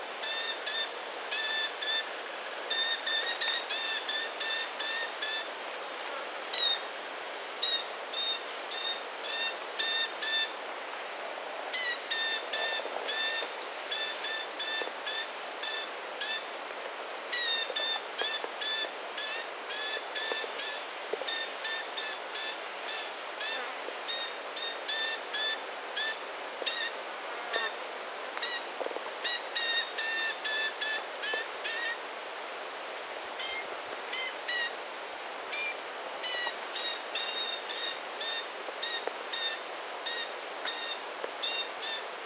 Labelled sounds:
Rufous-tailed Tailorbird (Orthotomus sericeus)
- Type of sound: call
- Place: Riau Archipelago (coordinates not specific), Indonesia
- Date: 2019-10-08 14:36